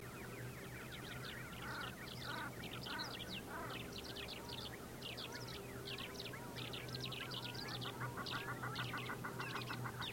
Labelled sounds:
Asian Short-toed Lark (Alaudala cheleensis)
- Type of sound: song
- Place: Dashinchilen, Bulgan, Mongolia
- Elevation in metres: 950
- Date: 2017-05-29 18:00